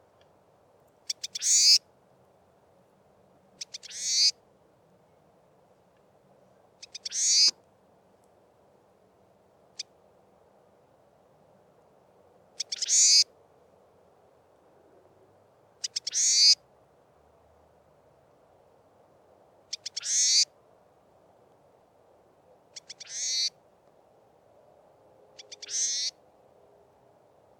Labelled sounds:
Wailing Cisticola (Cisticola lais)
- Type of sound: call
- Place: Makana Local Municipality (near Grahamstown), Western District, Eastern Cape, South Africa
- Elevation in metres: 700
- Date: 2021-03-09 08:00